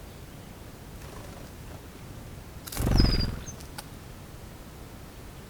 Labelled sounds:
Dunnock (Prunella modularis)
- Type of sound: call, flight call
- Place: Tanoeiro, Castro Marim, Faro, Portugal
- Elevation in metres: 80
- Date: 2020-02-17 17:57
- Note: Recorder left to record in the garden. Recorder: Zoom H1n. Windscreen: Zoom WSU-1 Editing: Audacity (sound normalized to -3dB)